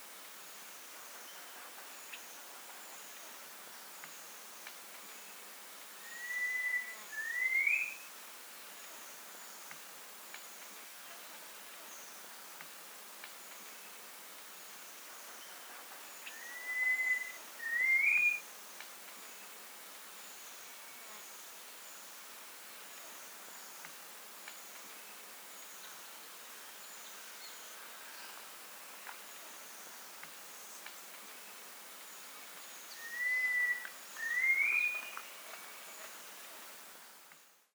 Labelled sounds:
Fraser's Rufous Thrush (Stizorhina fraseri)
- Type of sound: song